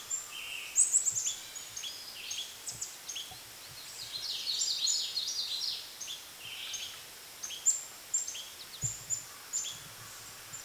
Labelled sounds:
Least Flycatcher (Empidonax minimus)
- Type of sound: song
- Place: George Montgomery Sanctuary, Brome-Missisquoi, Québec, Canada
- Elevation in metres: 100
- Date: 2020-08-02 08:30